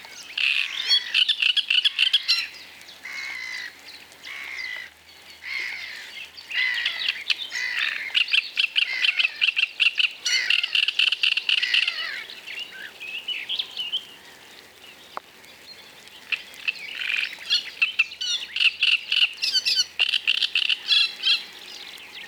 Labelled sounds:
Great Reed Warbler (Acrocephalus arundinaceus)
- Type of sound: song